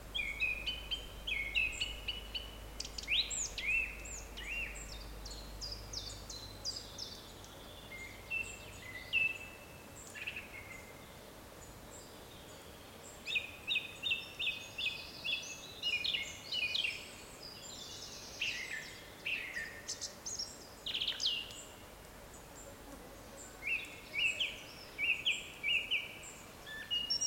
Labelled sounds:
Song Thrush (Turdus philomelos)
- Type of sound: song